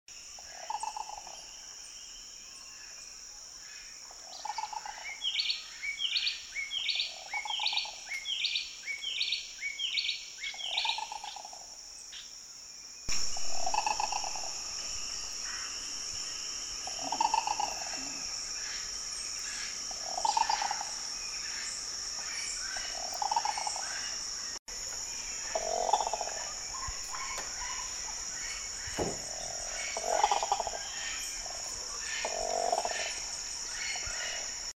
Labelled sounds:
Green Ibis (Mesembrinibis cayennensis)
- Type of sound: call
- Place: Damani Wetlands, Panama
- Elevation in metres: 5
- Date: 2011-10-28